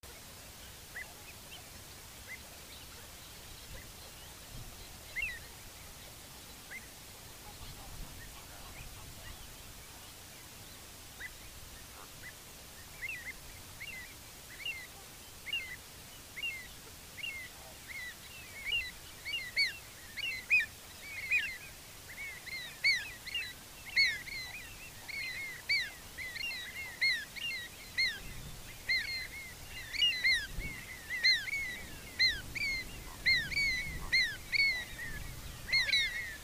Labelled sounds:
Pied Avocet (Recurvirostra avosetta)
- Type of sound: alarm call
- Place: salinas de bonanza, sanlúcar de barrameda, cádiz, andalucía, Spain
- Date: 2016-06-18
- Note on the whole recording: Ataque masivo a una gaviota en la colonia de cría